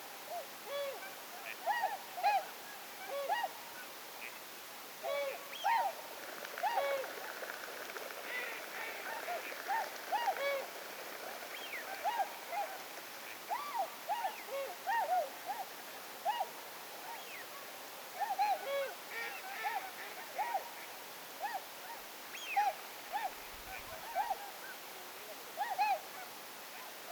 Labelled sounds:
Tundra Swan (Cygnus columbianus)
- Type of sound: nocturnal flight call